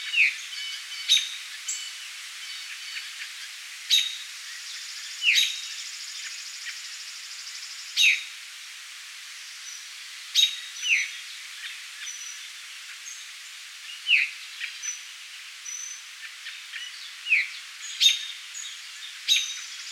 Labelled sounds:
Veery (Catharus fuscescens)